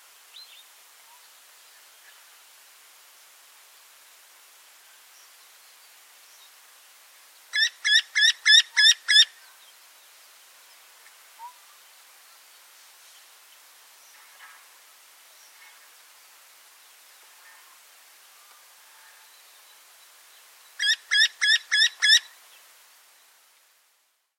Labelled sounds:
Red-throated Wryneck (Jynx ruficollis)
- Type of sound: song